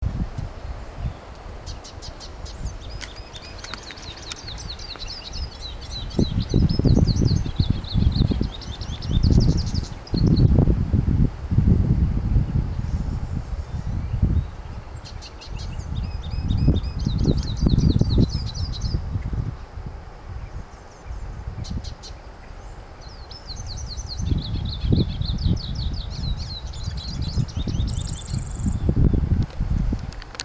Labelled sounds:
Black-headed Siskin (Spinus notatus)
- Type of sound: song
- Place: Carretera hacia RN Yerba buena, Francisco Morazán, Honduras
- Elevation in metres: 1600
- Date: 2016-06-26 07:00